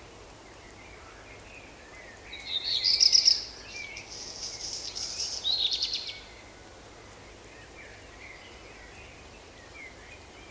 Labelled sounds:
Black Redstart (Phoenicurus ochruros)
- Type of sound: song
- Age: adult
- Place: Panczarewo (near Kokalyane), Sofia, Sofia City Province, Bulgaria
- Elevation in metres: 700
- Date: 2021-05-06 05:00
- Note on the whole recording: BirdNet says it is perhaps a Black Redstart but I will be happy if anyone could confirm. This was recorded during the dawn chorus using a Zoom H4n Pro recorder and a pair of omnidirectional mics. Editing: Audacity (high-pass filter & sound normalized to -3dB)